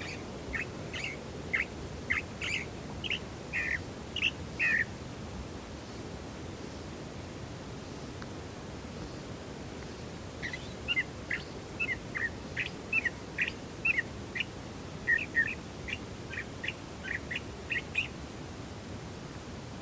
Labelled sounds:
California Thrasher (Toxostoma redivivum)
- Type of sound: song